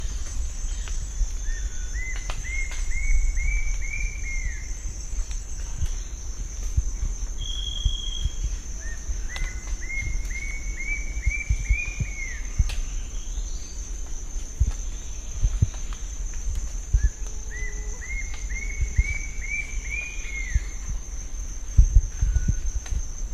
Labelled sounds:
Citron-bellied Attila (Attila citriniventris)
- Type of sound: song
- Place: Allpahuayo-Mishana Reserve, Loreto, Peru
- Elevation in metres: 100
- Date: 2006-09-19 08:00
- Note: Bird not seen, compare to citriniventris rec 8292